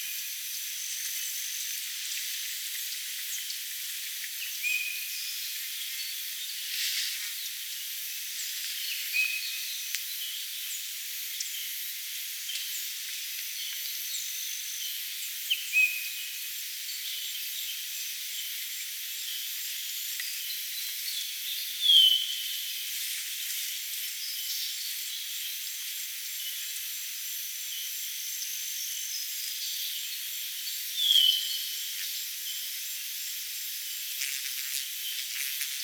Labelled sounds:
Waller's Starling (Onychognathus walleri)
- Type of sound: song